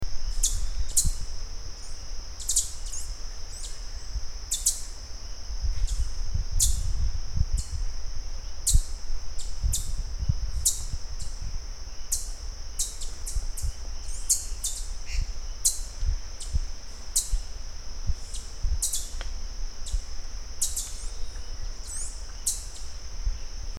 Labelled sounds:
Swallow Tanager (Tersina viridis)
- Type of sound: call
- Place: Minca, Magdalena, Colombia
- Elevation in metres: 700
- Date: 2008-02-02 09:05
- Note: Again, a remarkable common species here, apparently year-round